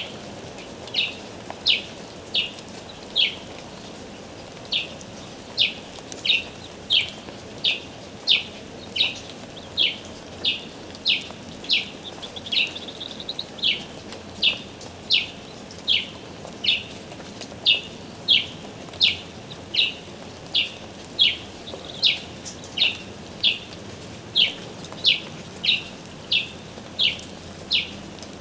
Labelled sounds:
Southern Grey-headed Sparrow (Passer diffusus)
- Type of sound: call